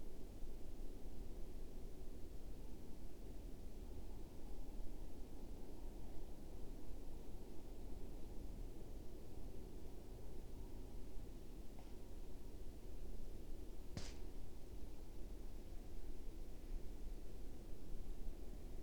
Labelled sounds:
Great Grey Owl (Strix nebulosa)
- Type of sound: song